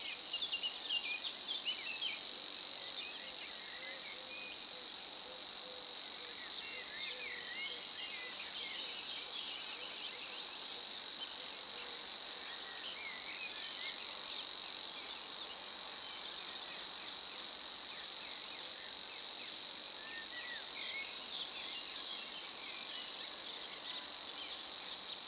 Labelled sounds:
Savi's Warbler (Locustella luscinioides)